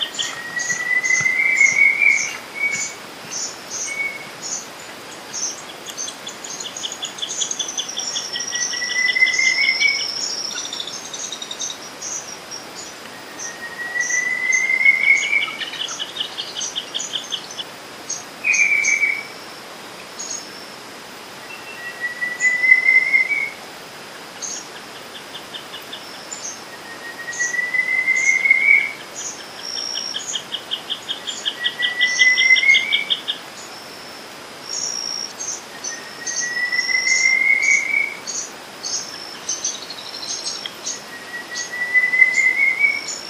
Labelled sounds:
Speckle-breasted Antpitta (Cryptopezus nattereri)
- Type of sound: call, song
- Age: adult
- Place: Serra da Bocaina, São José do Barreiro, São Paulo, Brazil
- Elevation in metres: 1300
- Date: 2021-09-24 15:48